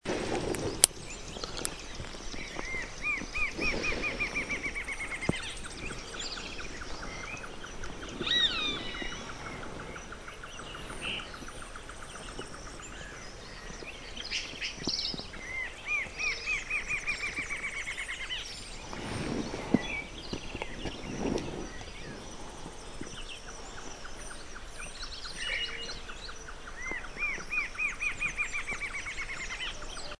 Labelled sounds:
Rufous-winged Antshrike (Thamnophilus torquatus)
- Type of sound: song
- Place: Serraria, Paraiba, Brazil
- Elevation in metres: 380
- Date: 2007-01-01 05:40